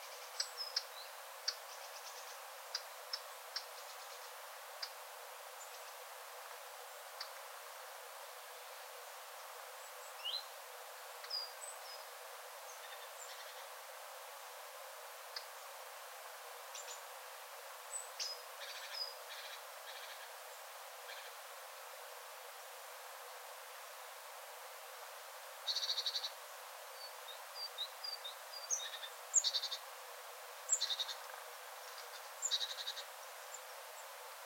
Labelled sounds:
Eurasian Blackcap (Sylvia atricapilla)
- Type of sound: alarm call